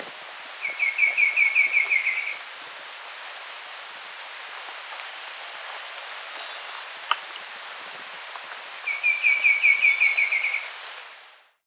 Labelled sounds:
Bicolored Antvireo (Dysithamnus occidentalis)
- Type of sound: song
- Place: Montezuma Peak Road, Pueblo Rico, Risaralda, W Andes - Tatama National Park, Colombia
- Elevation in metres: 1600
- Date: 2020-01-29 14:00